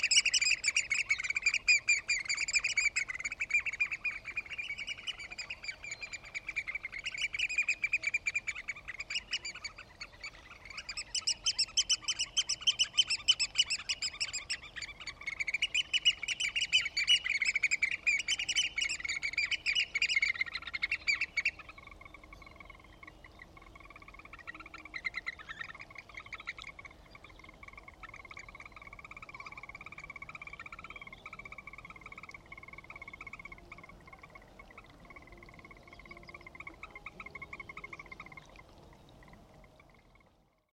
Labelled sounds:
Eurasian Oystercatcher (Haematopus ostralegus)
- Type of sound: call